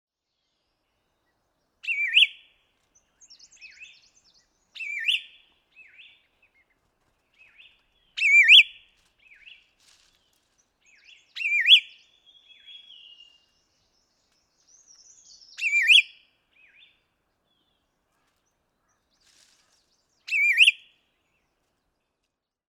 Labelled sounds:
Chestnut-crowned Laughingthrush (Trochalopteron erythrocephalum)
- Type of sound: song
- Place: Sau Kharak, Uttarakhand, India
- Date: 2019-04-22 5:37